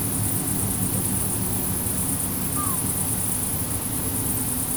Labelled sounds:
Eurasian Bittern (Botaurus stellaris)
- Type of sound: nocturnal flight call
- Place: Szczucin, Małopolskie, Poland
- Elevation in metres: 170
- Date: 2023-08-18 00:42